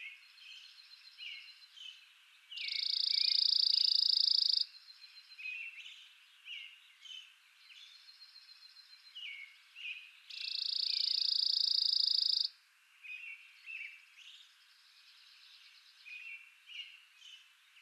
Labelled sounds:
Chipping Sparrow (Spizella passerina)
- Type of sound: song